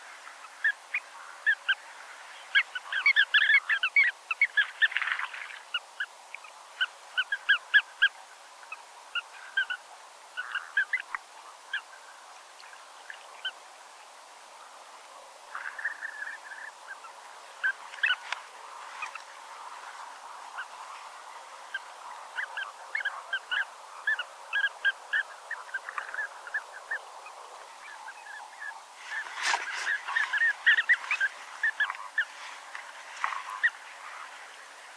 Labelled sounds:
Red Knot (Calidris canutus)
- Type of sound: call
- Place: Orbetello lagoon, Orbetello, Italy
- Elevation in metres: 0
- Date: 2011-02-25 18:30